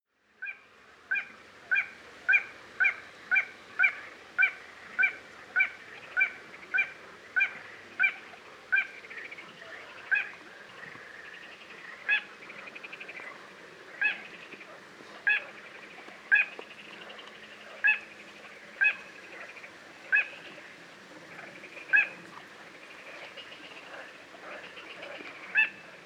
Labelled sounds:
Little Crake (Zapornia parva)
- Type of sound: song
- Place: Wetering, Wetering (near Nederland), Steenwijkerland, Overijssel, Netherlands
- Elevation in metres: 0
- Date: 2021-06-04 23:32